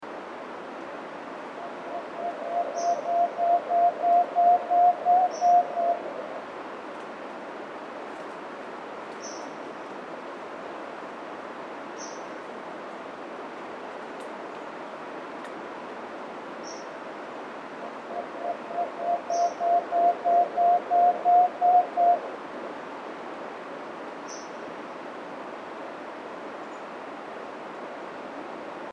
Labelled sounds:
Plain-backed Antpitta (Grallaria haplonota)
- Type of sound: song
- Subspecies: chaplinae
- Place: Rio Bombuscaro area, Podocarpus NP, Zamora Chinchipe, Ecuador
- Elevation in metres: 1400
- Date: 2018-04-03